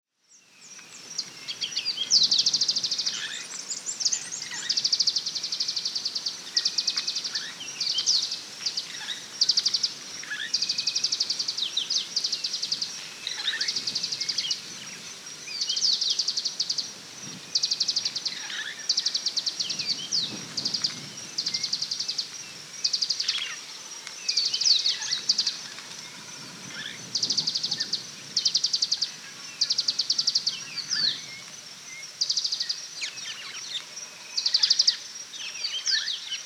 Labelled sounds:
Marico Sunbird (Cinnyris mariquensis)
- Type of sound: call
- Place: Manyeleti Game Reserve, South Africa
- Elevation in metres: 360
- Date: 2023-08-30 08:00